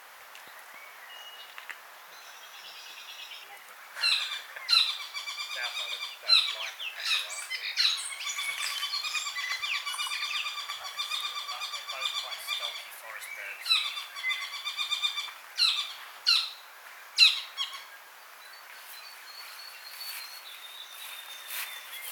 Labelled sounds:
North Island Saddleback (Philesturnus rufusater)
- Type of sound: song
- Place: Ecology Trail (near Tāwharanui Peninsula), Auckland, Auckland, New Zealand
- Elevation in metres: 50
- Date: 2022-11-28 13:00